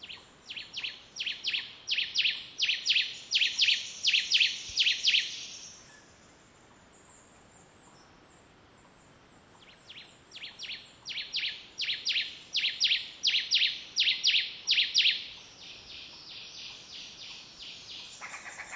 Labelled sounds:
Evergreen Forest Warbler (Bradypterus lopezi)
- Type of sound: song